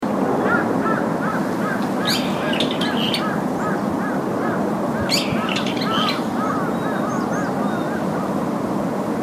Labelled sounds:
Large-billed Crow (Corvus macrorhynchos)
- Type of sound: call
- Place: Inwangsan Trail, Seoul, South Korea
- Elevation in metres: 110
- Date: 2016-04-01 08:40